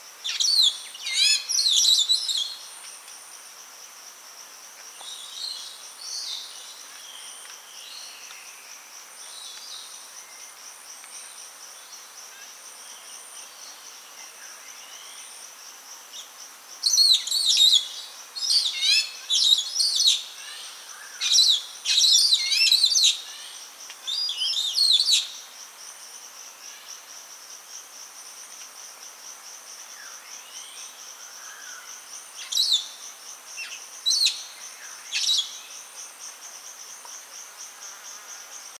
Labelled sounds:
Brown-headed Parrot (Poicephalus cryptoxanthus)
- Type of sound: song